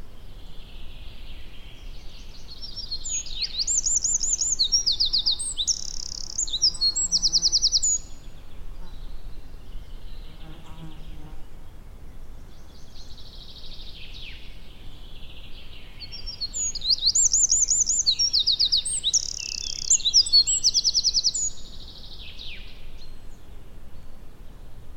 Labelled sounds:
Eurasian Wren (Troglodytes troglodytes)
- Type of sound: song